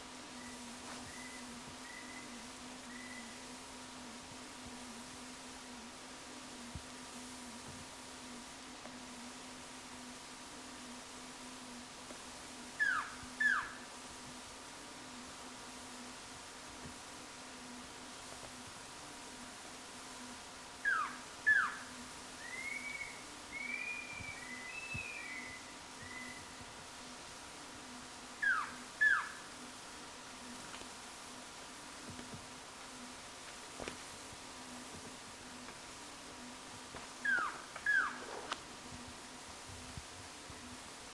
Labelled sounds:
Collared Trogon (Trogon collaris)
- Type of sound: song